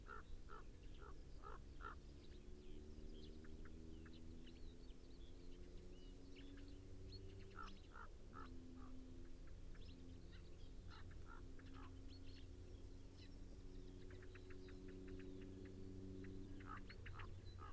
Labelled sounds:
Northern Raven (Corvus corax)
- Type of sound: call, flight call
- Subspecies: corax
- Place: Ryedale District (near West Lutton), North Yorkshire, England, United Kingdom
- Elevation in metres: 100
- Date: 2018-07-19 06:03
- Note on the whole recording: Raven call ... not filtered ... parabolic ... background noise ... first raven on the patch ... let's hope it can be added too ..?